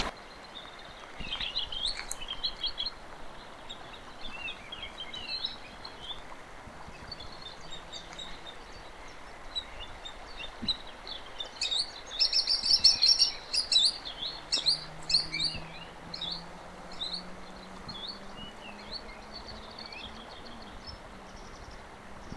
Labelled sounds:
Green Sandpiper (Tringa ochropus)
- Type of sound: call
- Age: adult
- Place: Vega de Granada (near Chauchina), Granada, Andalusia, Spain
- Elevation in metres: 550
- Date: 2023-03-12 09:00